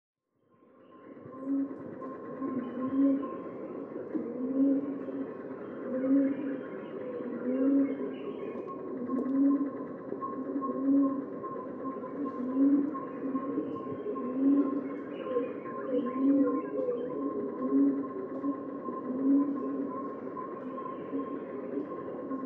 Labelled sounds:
Lemon Dove (Columba larvata)
- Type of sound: song
- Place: Kalwelwa area, Mwinilunga, North-Western province, Zambia
- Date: 2019-09-20 07:30